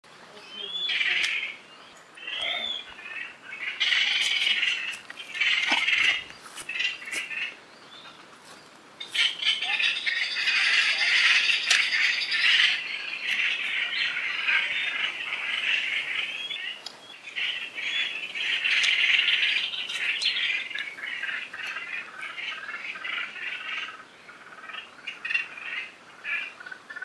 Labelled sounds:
Black Noddy (Anous minutus)
- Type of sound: song
- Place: Arquipelago de Fernando de Noronha, Pernambuco, Brazil
- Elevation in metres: 70
- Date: 2018-08-07 8:39